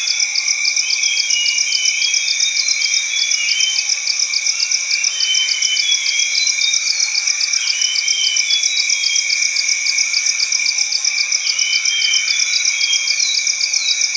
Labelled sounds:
Forest Robin (Stiphrornis erythrothorax)
- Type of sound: song